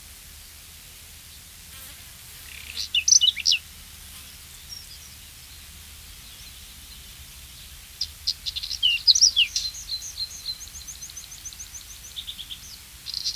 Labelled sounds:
Whinchat (Saxicola rubetra)
- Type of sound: song